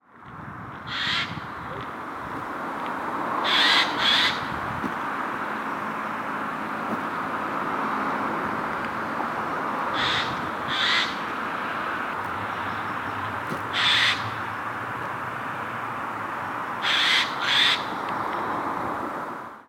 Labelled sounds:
Eurasian Jay (Garrulus glandarius)
- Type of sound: call
- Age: adult
- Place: Amsterdam, Amsterdam, Noord-Holland, Netherlands
- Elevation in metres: 0
- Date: 2021-03-07 13:00
- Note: There were two Jays in the neighborhood. One of them was sitting high in a tree, and was first singing for several minutes. After that this Jay started to make calling sounds, and the other Jay appeared. See also: XC627456